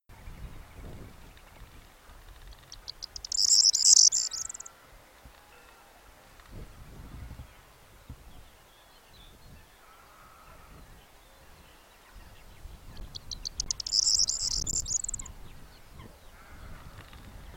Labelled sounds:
Corn Bunting (Emberiza calandra)
- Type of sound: song
- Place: Dover District (near Sandwich Bay), Kent, England, United Kingdom
- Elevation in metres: 0
- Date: 2015-05-12 08:00
- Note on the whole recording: Dune grassland with adjacent pasture. Singing from fence-post